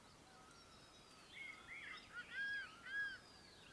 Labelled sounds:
Crested Serpent Eagle (Spilornis cheela)
- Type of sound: call
- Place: Fakim village, Kiphire, Nagaland, India
- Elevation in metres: 1800
- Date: 2015-04-26 08:10
- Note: Recorded at a 6-years old secondary forest following shifting cultivation